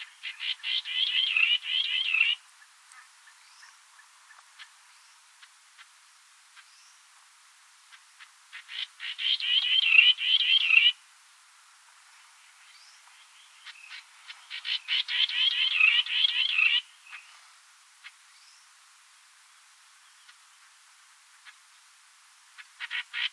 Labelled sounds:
Cape Batis (Batis capensis)
- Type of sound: call